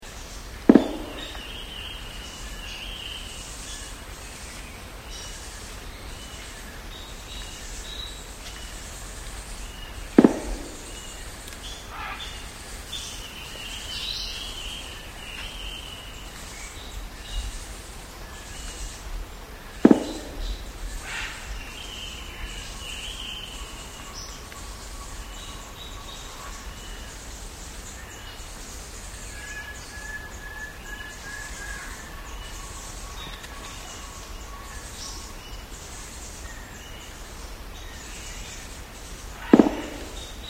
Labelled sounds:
Red-necked Woodpecker (Campephilus rubricollis)
- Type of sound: drumming
- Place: Andrew's Camp, Noel Kempff Mercado NP, Santa Cruz, Bolivia
- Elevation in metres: 200
- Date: 1994-03-06 9:20